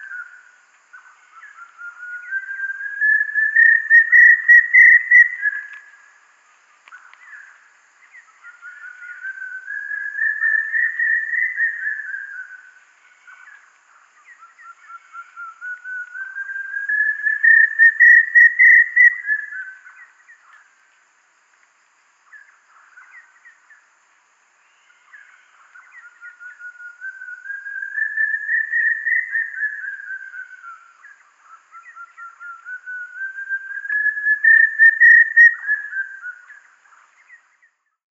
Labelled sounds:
Common Hawk-Cuckoo (Hierococcyx varius)
- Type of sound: call